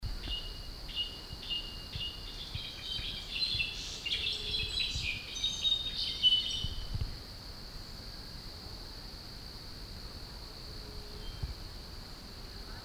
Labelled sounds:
Brown-backed Solitaire (Myadestes occidentalis)
- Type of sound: song
- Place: Tamaulipas, Rancho del Cielo, Mexico
- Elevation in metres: 1100
- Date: 1989-08-12
- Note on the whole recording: Natural song of bird canopy of humid oak cloud forest